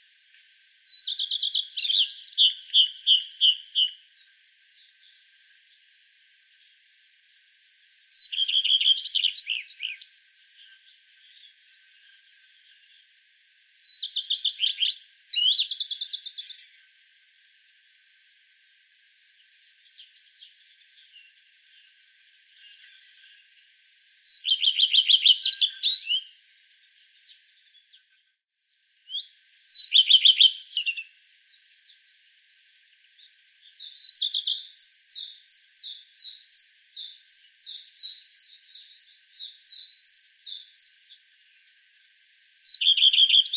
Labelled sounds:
Common Redstart (Phoenicurus phoenicurus)
- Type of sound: song